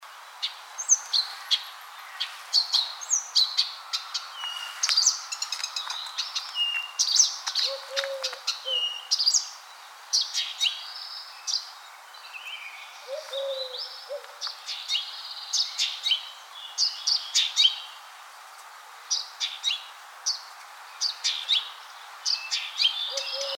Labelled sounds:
Blyth's Reed Warbler (Acrocephalus dumetorum)
- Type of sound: song
- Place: Hel, Powiat pucki, Pomorskie, Poland
- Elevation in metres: 0
- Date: 2022-05-31 06:30